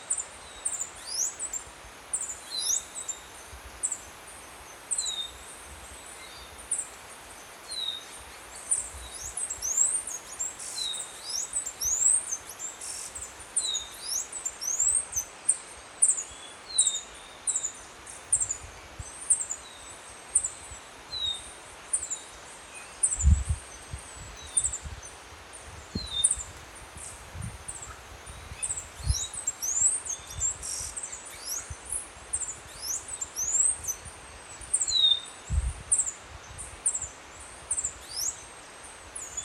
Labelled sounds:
Yellow-shouldered Grosbeak (Parkerthraustes humeralis)
- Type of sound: call, song
- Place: Reserva La Cristalina, Piamonte, Cauca, Colombia
- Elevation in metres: 700
- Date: 2021-10-22 06:32
- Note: En bandada mixta, en borde de bosque en buen estado de conservación. Sobre ramas expuestas y cercano a las copas